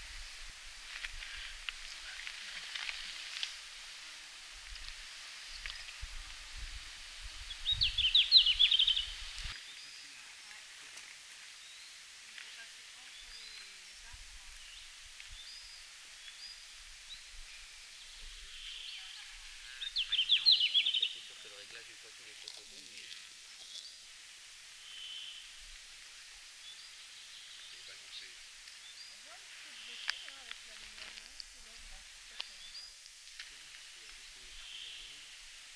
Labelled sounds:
Red-flanked Bluetail (Tarsiger cyanurus)
- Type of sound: song